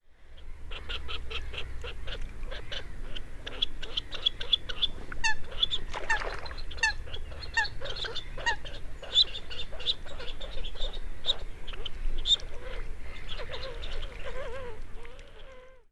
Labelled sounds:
Black-necked Grebe (Podiceps nigricollis)
- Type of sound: call, song
- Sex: female, male
- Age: adult
- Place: Hensies, Hainaut, Wallonie, Belgium
- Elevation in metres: 20
- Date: 2020-06-07 21:00
- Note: Call and advertising call from a couple during the construction of the nest, disturbed by another adult. 15 meters from recording point. Unedited recording. Telinga Pro 5 + Mixpre 3. Same as XC573050